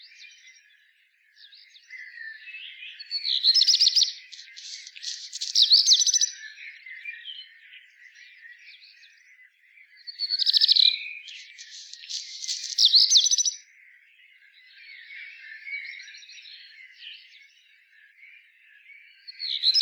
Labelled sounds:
Black Redstart (Phoenicurus ochruros)
- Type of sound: song